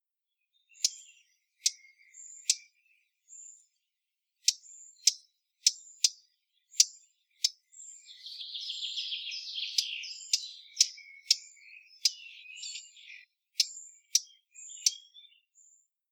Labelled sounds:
Eurasian Blackcap (Sylvia atricapilla)
- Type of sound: call
- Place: Baldeneysee, Fischlaken, Nordrhein-Westfalen, Germany
- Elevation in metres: 60
- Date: 2016-07-10 11:58